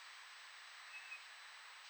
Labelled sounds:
European Golden Plover (Pluvialis apricaria)
- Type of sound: flight call
- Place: Hov, Uppsala, Uppsala län, Sweden
- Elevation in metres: 30
- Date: 2019-10-04 10:30